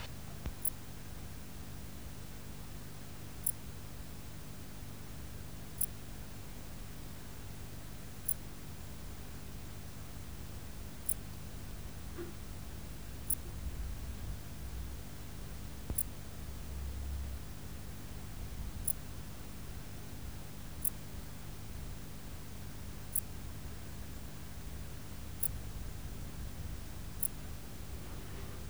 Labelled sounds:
Dark Bush-cricket (Pholidoptera griseoaptera)
- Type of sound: calling song
- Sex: male
- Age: adult
- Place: Bayern, Umg. Bad Reichenhall, Germany
- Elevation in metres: 800
- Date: 1981-09-07
- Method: studio recording
- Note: Filename: phgr8101_125.wav; light: position-detection lamp; tape no.: R81-6; in Drosophila-Glaeschen singend